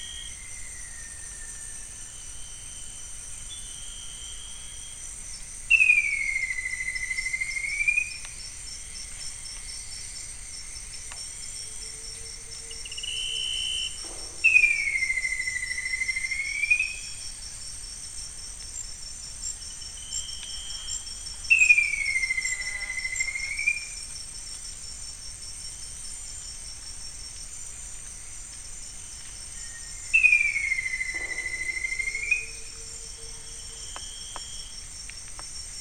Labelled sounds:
Rufous-capped Antthrush (Formicarius colma)